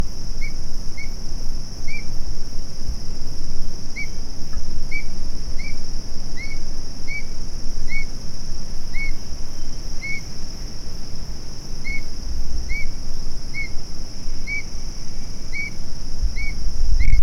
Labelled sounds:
Norfolk Robin (Petroica multicolor)
- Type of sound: call
- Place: Palm Glen, Norfolk Island National Park, Norfolk Island, South Pacific, Australia
- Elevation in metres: 200
- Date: 2016-02-26 11:30